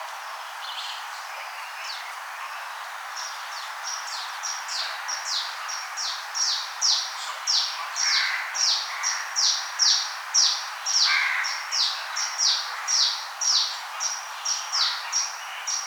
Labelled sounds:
Tawny-flanked Prinia (Prinia subflava)
- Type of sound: call
- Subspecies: tenella
- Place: Research Flats on campus, University of Dar es salaam, Tanzania
- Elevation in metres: 100
- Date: 2018-10-26 05:48